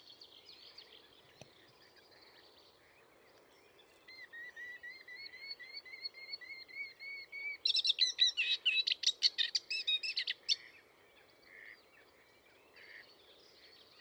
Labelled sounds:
Moustached Warbler (Acrocephalus melanopogon)
- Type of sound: song